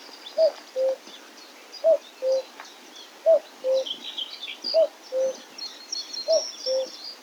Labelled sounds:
Common Cuckoo (Cuculus canorus)
- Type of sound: song
- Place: Maarssen, Maarssen, Utrecht, Netherlands
- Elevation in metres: 0
- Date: 2017-05-05 14:35